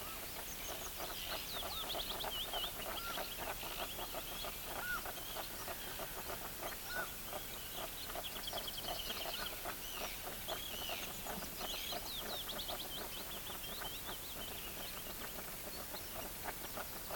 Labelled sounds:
Red-breasted Merganser (Mergus serrator)
- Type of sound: call